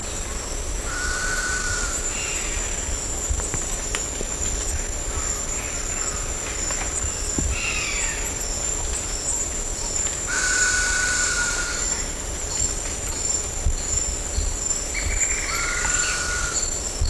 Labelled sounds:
Yellow-throated Woodpecker (Piculus flavigula)
- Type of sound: call
- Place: Noel Kempff Mercado National Park, Lago Caiman, Bolivia
- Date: 2002-12-09 08:44
- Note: Certainty: 80%. Perch height 25 m. Distance to mike: 40 m. three calls. Habitat: Evergreen lowland forest, Seasonally flooded forest. Ref: NKM14A417